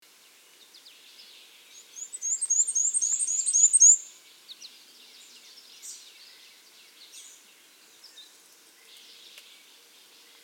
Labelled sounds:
Black-and-white Warbler (Mniotilta varia)
- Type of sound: song
- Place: Forestville/Mystery Cave State Park, Fillmore County, Minnesota, United States
- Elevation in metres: 380
- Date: 2015-05-09 06:30
- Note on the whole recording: Singing while foraging 30m from the trail. One long interval eliminated and replaced with a short section of silence